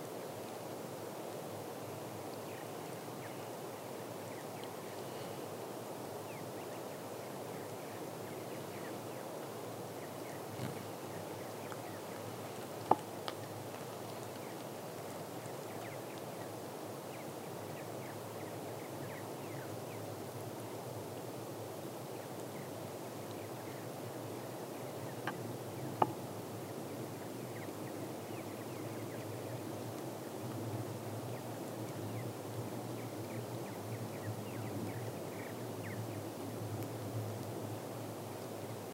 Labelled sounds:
Purple Martin (Progne subis)
- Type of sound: song